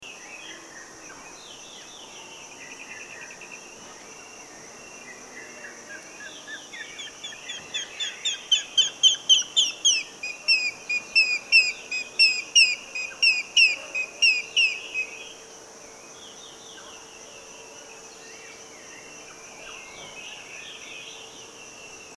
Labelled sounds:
Pale-billed Hornbill (Lophoceros pallidirostris)
- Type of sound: song
- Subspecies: neumanni
- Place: Kimbale, east of Lilongwe, Lilongwe, Central Region, Malawi
- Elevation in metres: 1000
- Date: 2015-12-14 14:20